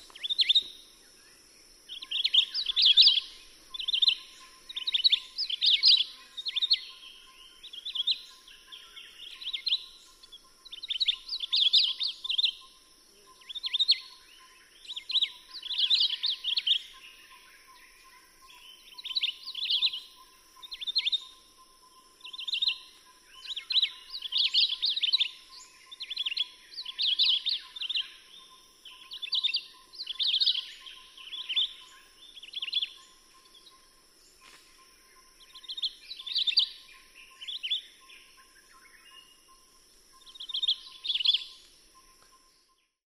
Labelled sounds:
Red-faced Woodland Warbler (Phylloscopus laetus)